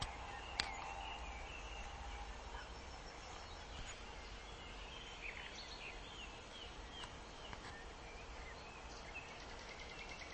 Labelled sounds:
Common Nightingale (Luscinia megarhynchos)
- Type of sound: song
- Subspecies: megarhynchos
- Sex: male
- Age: adult
- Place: Gmina Kęty (near Kobiernice), Powiat bielski, Śląskie, Poland
- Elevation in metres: 280
- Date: 2021-05-16 18:25
- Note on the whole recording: Common nightingale?